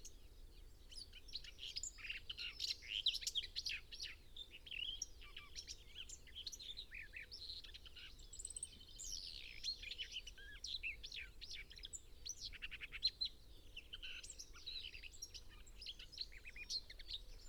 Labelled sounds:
Common Whitethroat (Curruca communis)